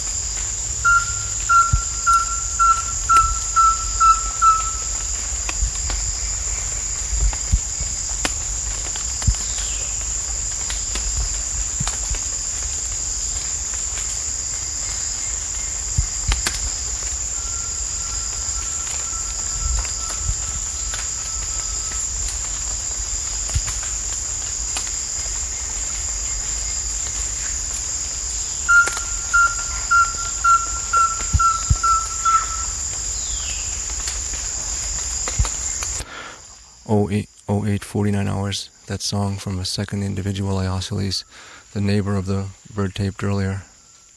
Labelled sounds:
Rusty-belted Tapaculo (Liosceles thoracicus)
- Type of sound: song